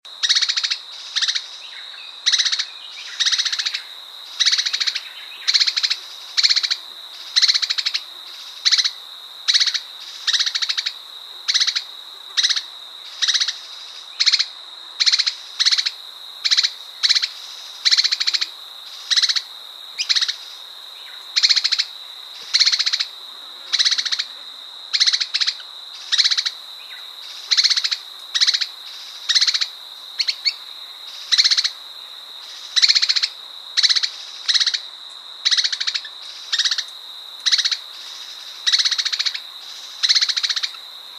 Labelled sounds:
White-flanked Antwren (Myrmotherula axillaris)
- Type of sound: call
- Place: Orinoquia Lodge, Orinoco River Edo. Amazonas, Venezuela
- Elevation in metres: 80
- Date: 2009-03-06